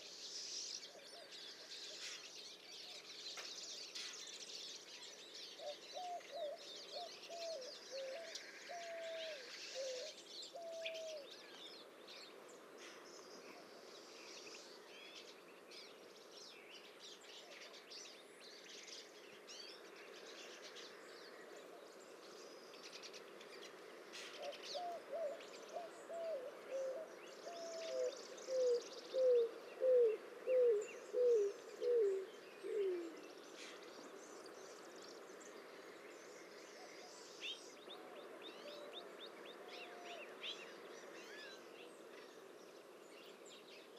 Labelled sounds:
Greater Roadrunner (Geococcyx californianus)
- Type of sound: song